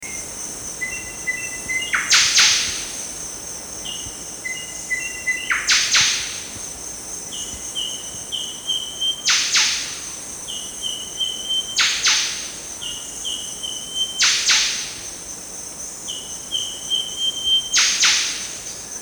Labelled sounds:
Oriole Whistler (Pachycephala orioloides)
- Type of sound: song
- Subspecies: centralis
- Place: Iriri to summit, Kolombangara, Solomon Islands
- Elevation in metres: 700